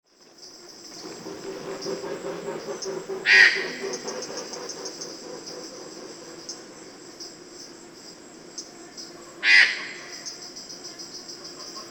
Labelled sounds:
Eclectus Parrot (Eclectus roratus)
- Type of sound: call
- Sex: female
- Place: Lolobata National Park, Binagara Halmahera, Indonesia
- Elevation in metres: 190
- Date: 2015-01-04 10:20